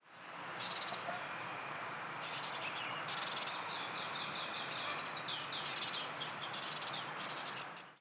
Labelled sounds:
Desert Whitethroat (Curruca minula)
- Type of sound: call
- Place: Minab, Hormozgan Province, Iran
- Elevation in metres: 40
- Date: 2019-12-02 10:30